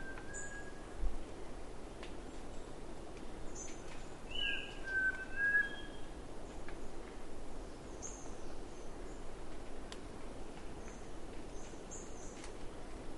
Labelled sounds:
Chestnut-crowned Antpitta (Grallaria ruficapilla)
- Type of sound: song